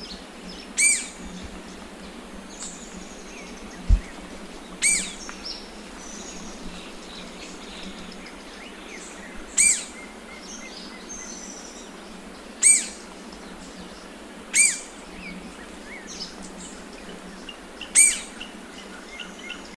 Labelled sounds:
Black-throated Grosbeak (Saltator fuliginosus)
- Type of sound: call